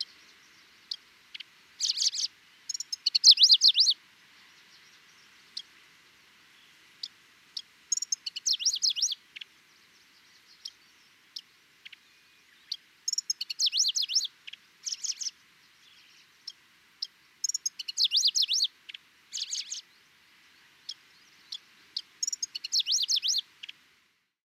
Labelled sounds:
Styan's Grasshopper Warbler (Helopsaltes pleskei)
- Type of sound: song